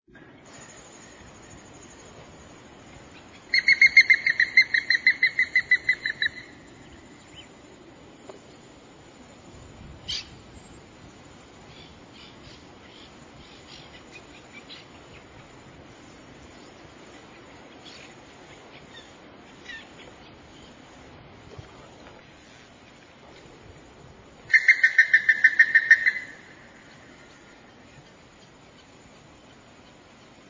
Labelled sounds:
Plumbeous Ibis (Theristicus caerulescens)
- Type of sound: call, flight call
- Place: Parque P. Iberá, Mercedes Department, Corrientes, Argentina
- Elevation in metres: 70
- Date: 2000-10-22 08:00